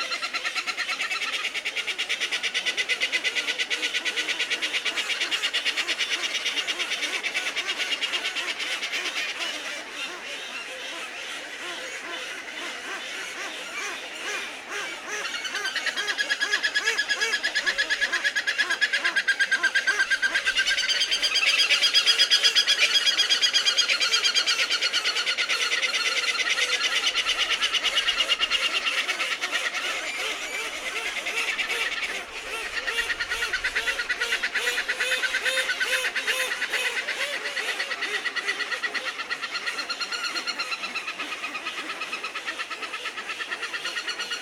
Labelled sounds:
Westland Petrel (Procellaria westlandica)